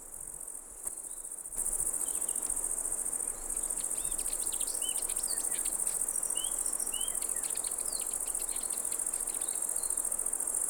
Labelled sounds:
Great Green Bush-cricket (Tettigonia viridissima)
- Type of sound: calling song
- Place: (Basilicata) Lago Ampolina, Italy
- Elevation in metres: 1315
- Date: 2010-06-18 18:47